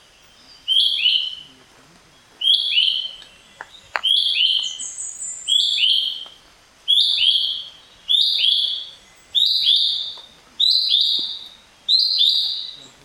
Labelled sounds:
Malaysian Hawk-Cuckoo (Hierococcyx fugax)
- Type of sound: song
- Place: Johor, Panti Forest Reserve, Bunker Trail, Malaysia
- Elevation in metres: 40
- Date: 2022-05-01 7:35